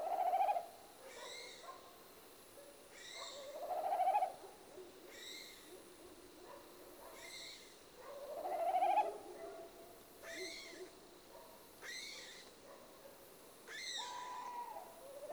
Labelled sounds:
Tawny Owl (Strix aluco)